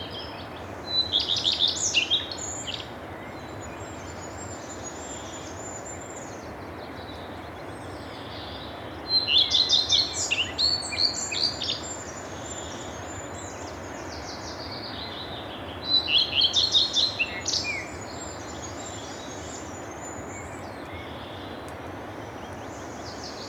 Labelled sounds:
Common Redstart (Phoenicurus phoenicurus)
- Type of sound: song